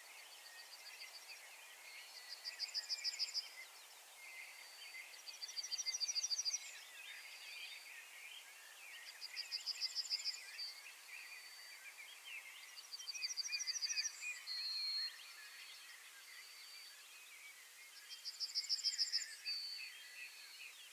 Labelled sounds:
Yellowhammer (Emberiza citrinella)
- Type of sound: song